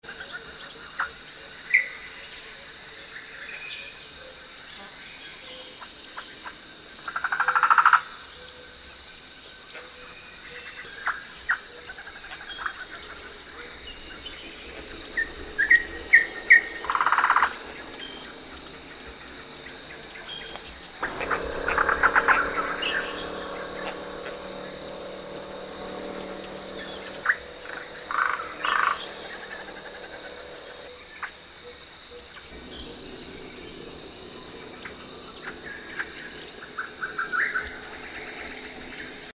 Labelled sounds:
Western Nicator (Nicator chloris)
- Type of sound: song
- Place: Campo Ma'an Reserve, Cameroon
- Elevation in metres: 100
- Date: 2012-03-26